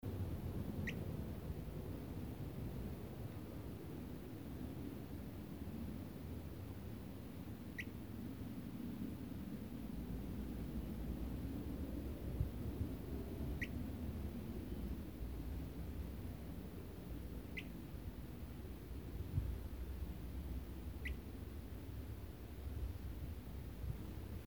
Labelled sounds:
White-tailed Shrike-Tyrant (Agriornis albicauda)
- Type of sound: call, song
- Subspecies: pollens
- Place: Andes (near Llacao), Cuenca, Azuay, Ecuador
- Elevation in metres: 2500
- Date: 2019-10-12 09:30